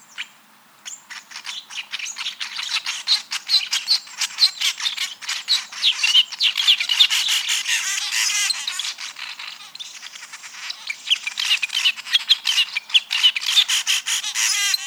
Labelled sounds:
Cape Weaver (Ploceus capensis)
- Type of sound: song